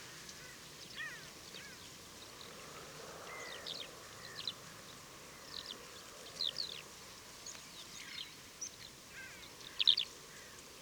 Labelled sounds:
Pin-tailed Sandgrouse (Pterocles alchata)
- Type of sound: flight call
- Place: Arrondissement d'Arles (near Saint-Martin-de-Crau), Bouches-du-Rhone, Provence-Alpes-Côte d'Azur, France
- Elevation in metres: 20
- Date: 2022-11-13 09:00